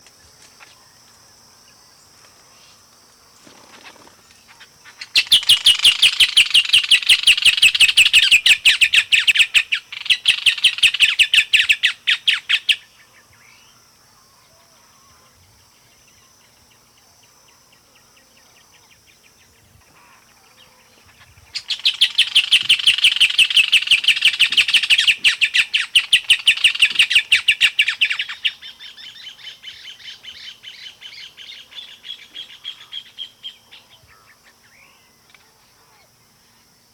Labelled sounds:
Grey-crested Cacholote (Pseudoseisura unirufa)
- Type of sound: duet, song
- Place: Transpantaneira, Mato Grosso, Brazil
- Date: 2005-07-28 09:00
- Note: ID certainty 100%. (Archiv. tape 376 side B track 18 seq. B)